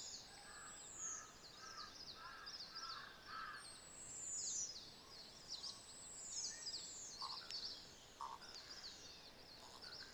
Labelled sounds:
Large-billed Crow (Corvus macrorhynchos)
- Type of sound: call
- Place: Lokat Bangus (Little Bangus Valley), Jammu and Kashmir, India
- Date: 2019-06-28 5:58